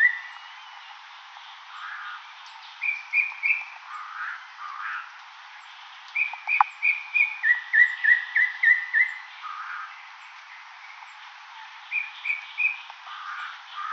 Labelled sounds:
Rüppell's Robin-Chat (Cossypha semirufa)
- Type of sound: song